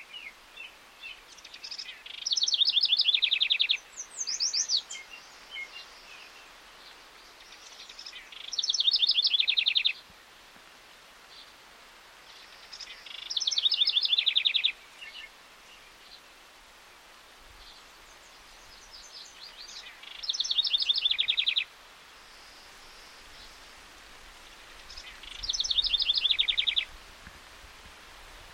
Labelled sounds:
House Wren (Troglodytes aedon)
- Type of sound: song